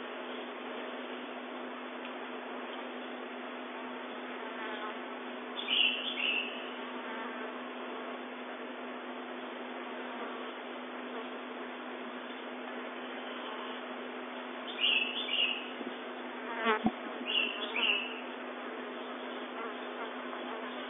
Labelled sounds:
Pink Pigeon (Nesoenas mayeri)
- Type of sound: song